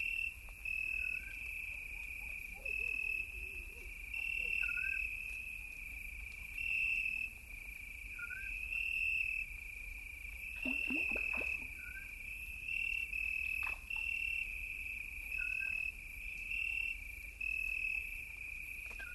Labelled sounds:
Eurasian Scops Owl (Otus scops)
- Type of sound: song